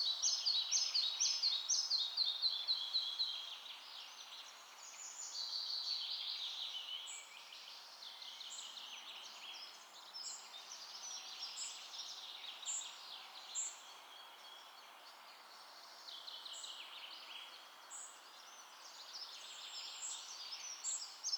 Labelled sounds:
Red-breasted Flycatcher (Ficedula parva)
- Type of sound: song